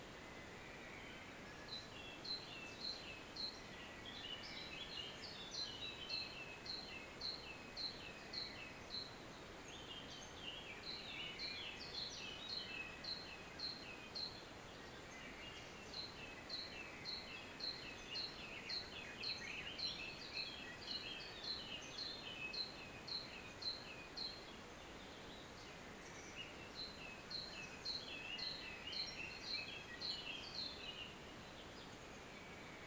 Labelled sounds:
Great Tit (Parus major)
- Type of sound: song
- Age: adult
- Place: Dubrava, Brescki rajon, Brest Region, Belarus
- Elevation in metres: 160
- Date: 2021-06-15 04:31